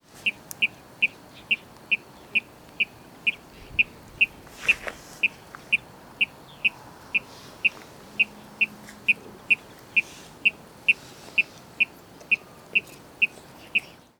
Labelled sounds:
Water Rail (Rallus aquaticus)
- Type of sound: call
- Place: Cabanas de Tavira (near Tavira), Tavira, Faro, Portugal
- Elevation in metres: 0
- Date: 2020-02-06 17:07
- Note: Same bird XC527854 Recorder: Zoom H1n. Windscreen: Zoom WSU-1 Editing: Audacity (High-pass filter 250Hz/6dB, sound normalized to -3dB)